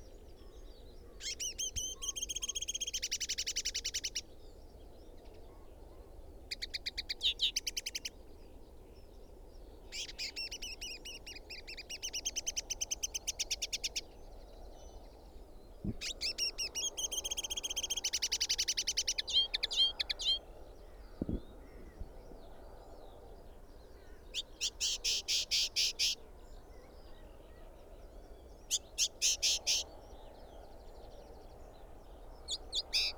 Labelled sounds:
Common Linnet (Linaria cannabina)